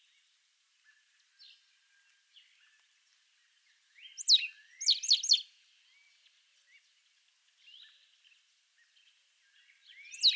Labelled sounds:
Rusty Sparrow (Aimophila rufescens)
- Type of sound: song